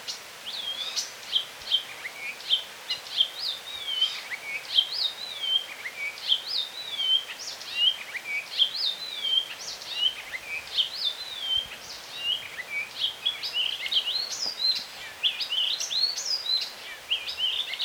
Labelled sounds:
Icterine Warbler (Hippolais icterina)
- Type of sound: song